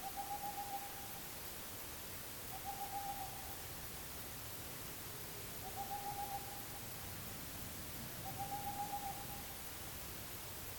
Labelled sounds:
Boreal Owl (Aegolius funereus)
- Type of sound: song